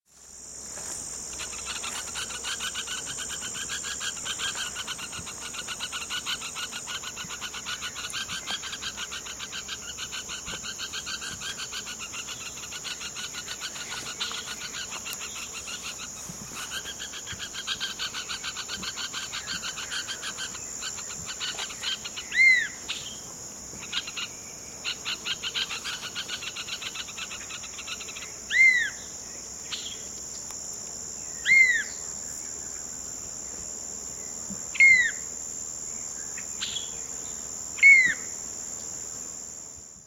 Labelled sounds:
Large Elaenia (Elaenia spectabilis)
- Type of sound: call, song
- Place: Eldorado, Mato Grosso do Sul state, Brazil
- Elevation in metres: 340
- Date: 2011-12-16 09:12